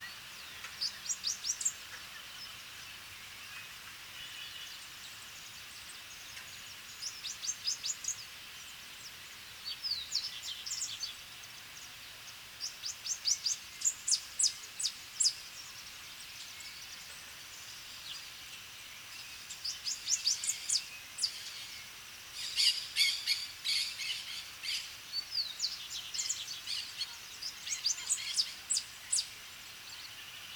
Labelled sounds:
Blue-and-yellow Tanager (Rauenia bonariensis)
- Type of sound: song
- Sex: male
- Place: Doutor Pedrinho, Santa Catarina, Brazil
- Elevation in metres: 500
- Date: 2015-12-06 09:58